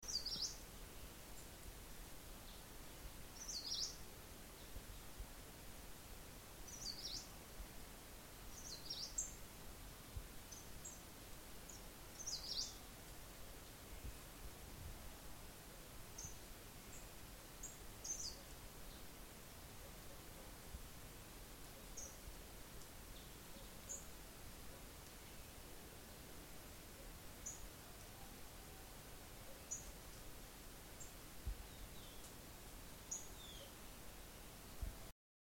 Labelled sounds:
Grey-hooded Warbler (Phylloscopus xanthoschistos)
- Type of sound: call
- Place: Dehradun, Dehradun, Uttarakhand, India
- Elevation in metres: 600
- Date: 2013-01-02 11:00